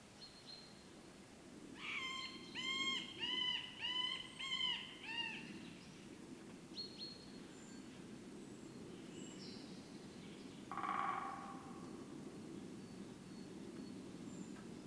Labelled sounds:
Middle Spotted Woodpecker (Dendrocoptes medius)
- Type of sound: song
- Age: adult
- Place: Gmina Rydzyna (near Rydzyna), Powiat leszczyński, Wielkopolskie, Poland
- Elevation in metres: 90
- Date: 2023-02-12 08:35
- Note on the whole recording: Old large castle park. Bird singing from an oak. No edit